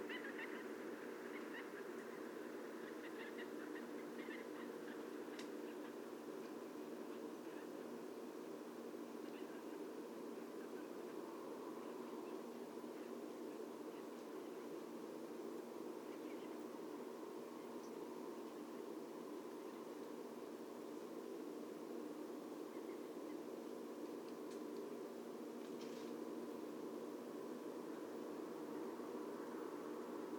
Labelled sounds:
Black-tailed Godwit (Limosa limosa)
- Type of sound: nocturnal flight call